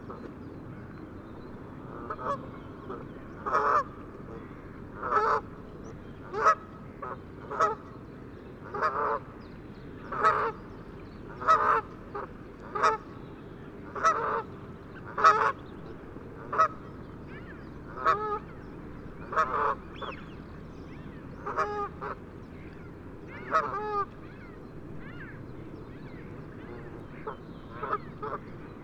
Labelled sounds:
Canada Goose (Branta canadensis)